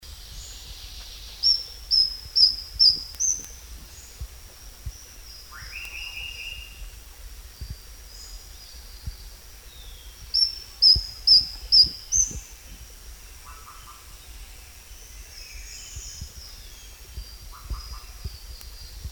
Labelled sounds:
Esmeraldas Antbird (Sipia nigricauda)
- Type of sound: song
- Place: Pichincha: Río Pitsara and ridge 1 km NE Hda Francisco Rodríguez (=Asociación Calvas), Ecuador
- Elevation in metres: 700
- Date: 1994-11-20